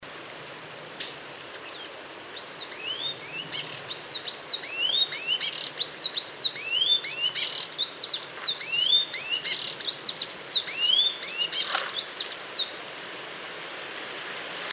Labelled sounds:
Azure-shouldered Tanager (Thraupis cyanoptera)
- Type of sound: song
- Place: Parque do Zizo, Sao Paulo state, Brazil
- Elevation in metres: 700
- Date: 2006-11-09 16:33